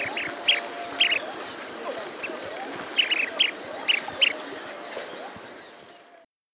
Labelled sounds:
Collared Plover (Charadrius collaris)
- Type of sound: call
- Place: Reserva Natural Palmarí, Rio Javarí, AM, Brazil
- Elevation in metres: 80
- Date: 2018-08-17 17:00